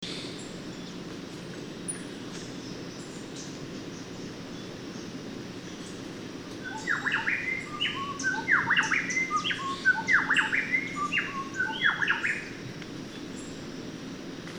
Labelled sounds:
Whiskered Wren (Pheugopedius mystacalis)
- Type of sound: song
- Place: Pico Guacamayo trail, Parque Nacional Henri Pittier, Venezuela
- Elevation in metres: 1700
- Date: 2009-02-09 10:00